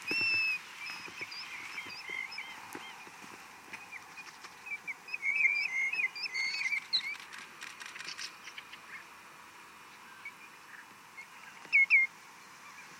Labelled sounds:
European Golden Plover (Pluvialis apricaria)
- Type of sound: alarm call, song
- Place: Aursfjorbotn, Målselv, Troms, Norway
- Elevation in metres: 0
- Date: 2014-05-16 06:00